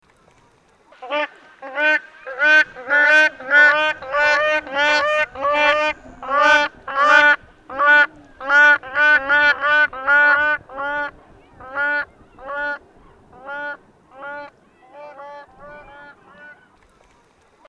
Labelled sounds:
Black Crowned Crane (Balearica pavonina)
- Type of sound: call
- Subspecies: ceciliae
- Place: Lake Boyo marshes, Ethiopia
- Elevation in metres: 1900
- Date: 2015-01-09 16:30
- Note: calls from a pair of birds flushing off of a large wetland adjacent to a shallow lake